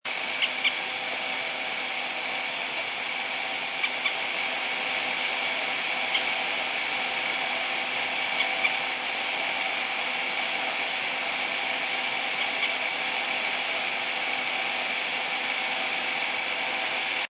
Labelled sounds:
Pinto's Spinetail (Synallaxis infuscata)
- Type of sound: song
- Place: RPPN Mata do Bituri, Brejo da Madre de Deus, Pernambuco, Brazil
- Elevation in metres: 1100
- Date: 2003-05-18 09:10
- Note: Interior of Humid forest